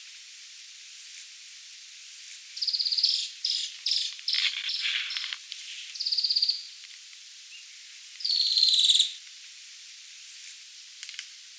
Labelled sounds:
Thorn-tailed Rayadito (Aphrastura spinicauda)
- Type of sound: call
- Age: adult
- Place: Puerto Montt (near Lenca), Llanquihue, Los Lagos, Chile
- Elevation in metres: 480
- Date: 2023-11-03 10:00
- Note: Vocalizations from single individual